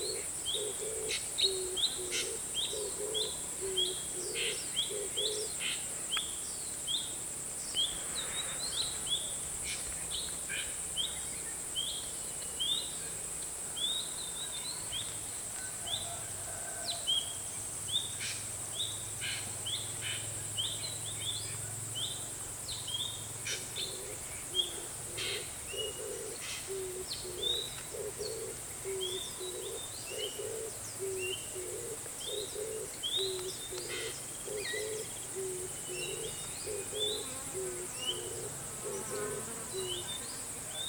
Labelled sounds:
Ashy Drongo (Dicrurus leucophaeus)